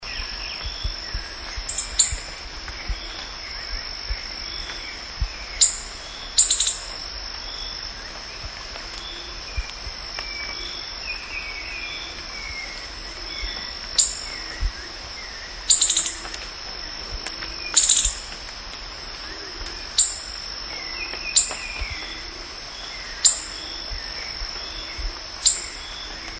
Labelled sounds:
Blue-headed Fantail (Rhipidura cyaniceps)
- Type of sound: call
- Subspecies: pinicola
- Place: Magakong Camp, Sierra Mardre Mountains, Philippines
- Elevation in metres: 800
- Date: 2010-04-03 08:15